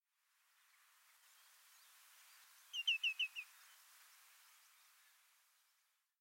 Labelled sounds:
Common Greenshank (Tringa nebularia)
- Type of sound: flight call
- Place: Westervoort, Westervoort, Gelderland, Netherlands
- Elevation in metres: 20
- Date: 2021-05-01 09:15